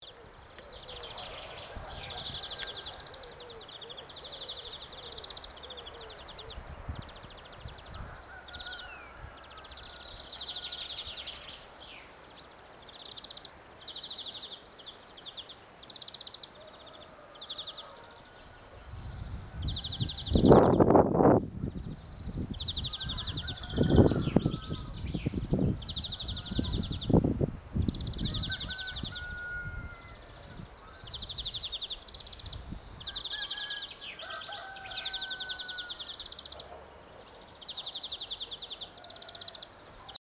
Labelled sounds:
European Greenfinch (Chloris chloris)
- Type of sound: song
- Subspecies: chloris
- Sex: male
- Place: Medyn, Pidvolochys'kyi district, Ternopil's'ka oblast, Ukraine
- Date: 2017-04-23 12:36